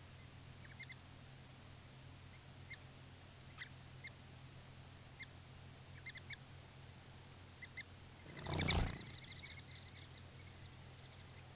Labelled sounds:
Painted Finch (Emblema pictum)